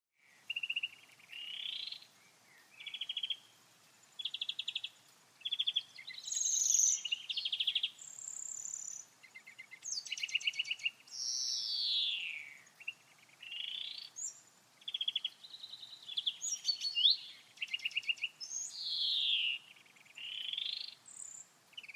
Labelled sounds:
European Greenfinch (Chloris chloris)
- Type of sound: song
- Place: Nåsten, Uppland, Sweden
- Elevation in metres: 50
- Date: 2011-06-24 19:00